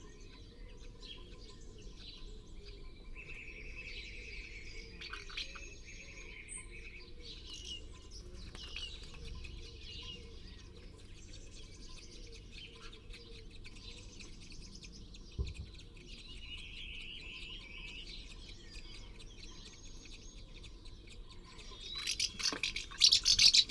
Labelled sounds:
Common House Martin (Delichon urbicum)